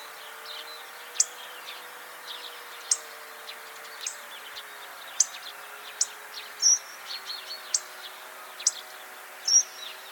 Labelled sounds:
Hawfinch (Coccothraustes coccothraustes)